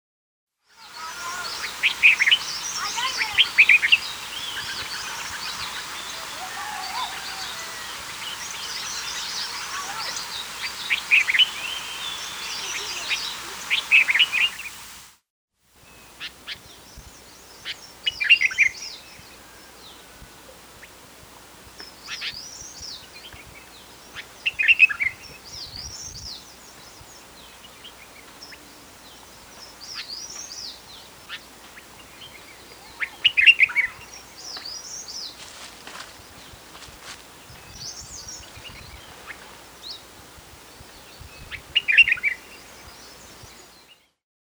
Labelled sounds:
Himalayan Bulbul (Pycnonotus leucogenys)
- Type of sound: call, song
- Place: Nagitar camp, Sankhuwasabha (near Tamku), Koshi, Eastern Development Region, Nepal
- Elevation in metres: 1500
- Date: 1990-04-11 07:00